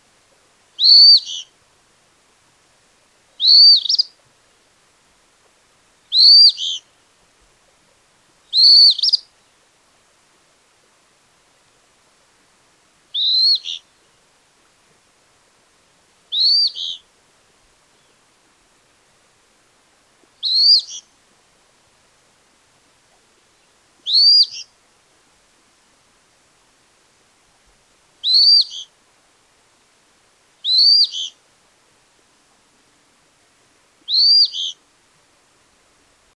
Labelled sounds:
Eastern Phoebe (Sayornis phoebe)
- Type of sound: song